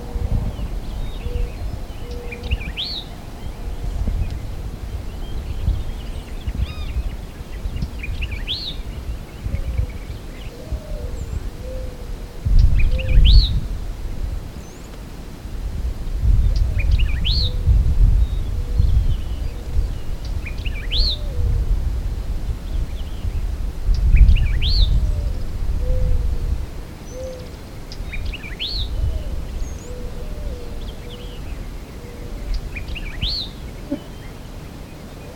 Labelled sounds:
White-eyed Vireo (Vireo griseus)
- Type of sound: song